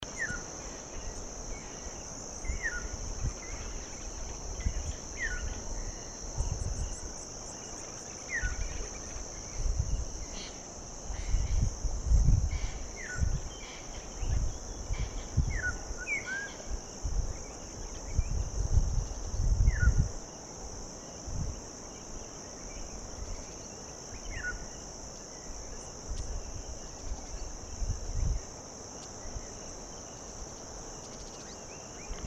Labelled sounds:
Collared Palm Thrush (Cichladusa arquata)
- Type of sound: song
- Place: Hwange, Matabeleland North, Zimbabwe
- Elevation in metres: 950
- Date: 2014-11-18 18:30